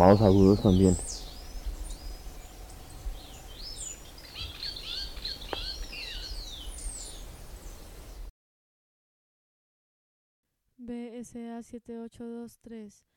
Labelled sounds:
Scarlet-bellied Mountain Tanager (Anisognathus igniventris)